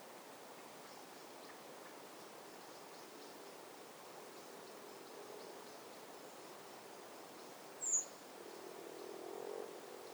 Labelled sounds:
Common Blackbird (Turdus merula)